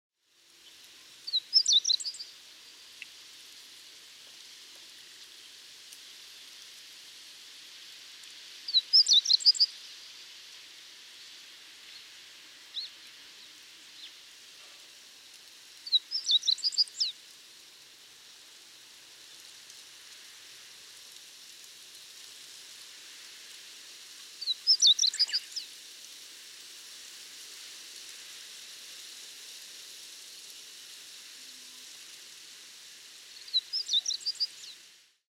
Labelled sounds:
Chestnut-eared Bunting (Emberiza fucata)
- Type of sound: song
- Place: Karuizawa fields, Nagano Prefecture, Japan
- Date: 2015-05-18 13:00